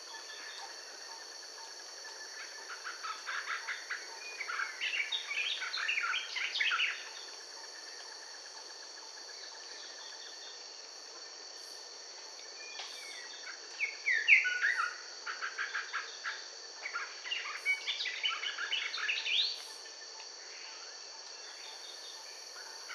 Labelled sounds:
Little Greenbul (Eurillas virens)
- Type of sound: song